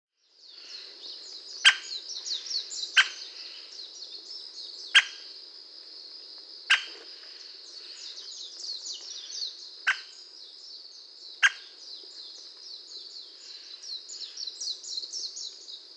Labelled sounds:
White-backed Woodpecker (Dendrocopos leucotos)
- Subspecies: owstoni